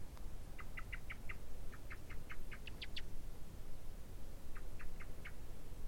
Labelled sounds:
Song Thrush (Turdus philomelos)
- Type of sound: call
- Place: Inishbofin, County Galway, Ireland
- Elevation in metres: 30
- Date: 2016-11-27 09:00